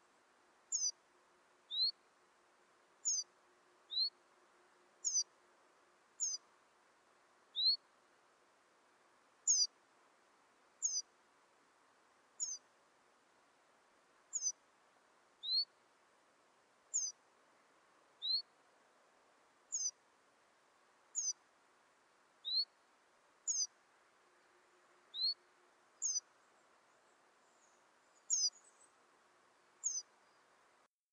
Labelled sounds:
Coal Tit (Periparus ater)
- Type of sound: call